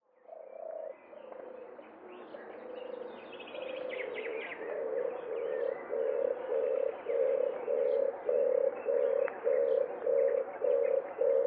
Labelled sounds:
European Turtle Dove (Streptopelia turtur)
- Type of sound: song
- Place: Paimpont, la Roncière, France
- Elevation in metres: 180
- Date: 2023-06-18 06:46